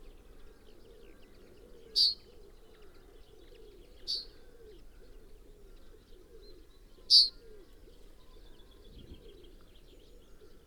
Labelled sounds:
Yellowhammer (Emberiza citrinella)
- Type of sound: call
- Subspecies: citrinella
- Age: adult
- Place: Ryedale District (near West Lutton), North Yorkshire, England, United Kingdom
- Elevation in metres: 100
- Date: 2020-04-05 07:16
- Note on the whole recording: Yellowhammer call ... dpa 4060s in parabolic to MixPre3 ... not filtered ... background noise